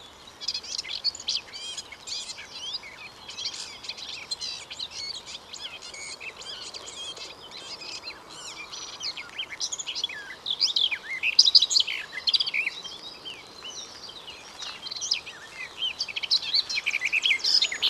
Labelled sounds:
Garden Warbler (Sylvia borin)